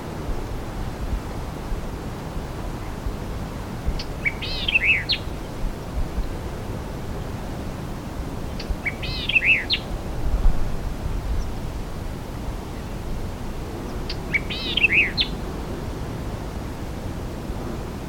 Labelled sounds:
White-eyed Vireo (Vireo griseus)
- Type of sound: song